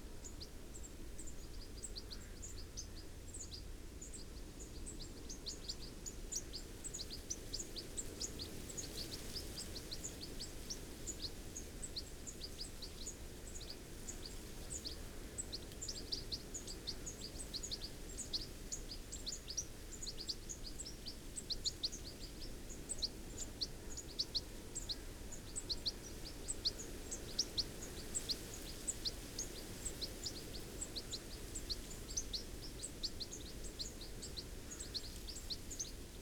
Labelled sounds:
European Goldfinch (Carduelis carduelis)